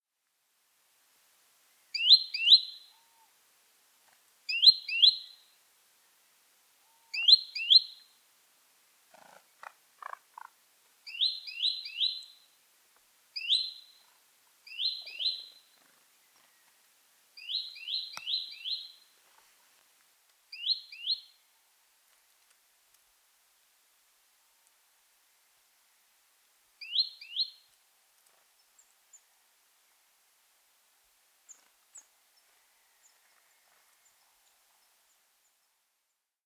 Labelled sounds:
Great Tit (Parus major)
- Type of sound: song
- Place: Koitjärve, Kuusalu Parish, Harju maakond, Estonia
- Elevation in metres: 80
- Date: 2021-03-26 17:00
- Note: HPF, NR, intervals shortened